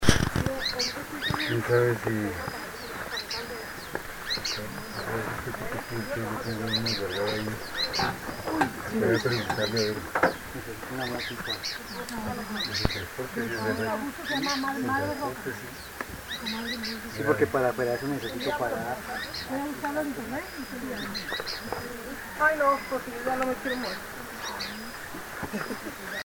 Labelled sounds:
Pale-breasted Spinetail (Synallaxis albescens)
- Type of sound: song
- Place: Laguna Las Coloradas, Gachantivá, Boyacá, Colombia
- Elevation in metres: 2400
- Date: 2017-09-07 14:17
- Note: Two individuals was heard inside a scrub next to a home